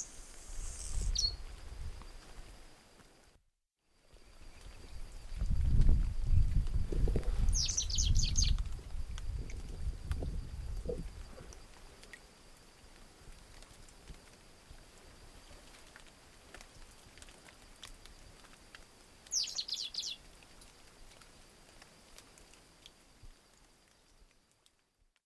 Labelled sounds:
Green Warbler-Finch (Certhidea olivacea)
- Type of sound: song